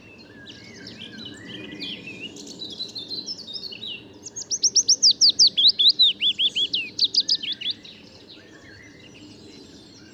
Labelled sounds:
Willow Warbler (Phylloscopus trochilus)
- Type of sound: song